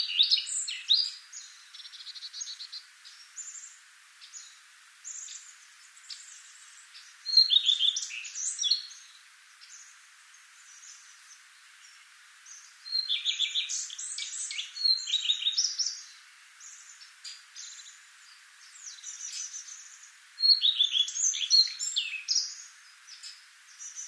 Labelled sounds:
Common Redstart (Phoenicurus phoenicurus)
- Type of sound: Song